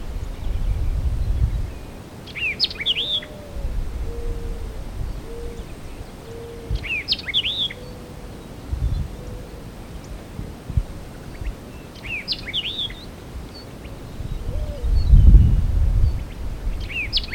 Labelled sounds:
White-eyed Vireo (Vireo griseus)
- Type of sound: song